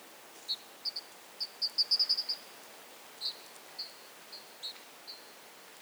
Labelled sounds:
Canyon Wren (Catherpes mexicanus)
- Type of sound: call
- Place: Boulder, Boulder County, Colorado, United States
- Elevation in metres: 1800
- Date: 2018-01-31 10:31
- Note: Two Canyon Wrens can be heard in this cut